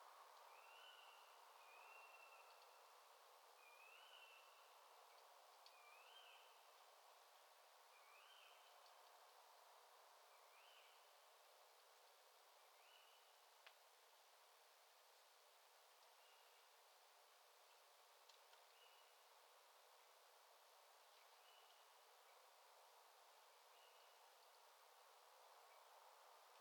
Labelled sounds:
Tawny Owl (Strix aluco)
- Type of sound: call
- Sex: female
- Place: LIGNIERES Eglise (near Marche-en-Famenne), Luxembourg, Région Wallonne, Belgium
- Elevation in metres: 340
- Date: 2022-08-31 01:50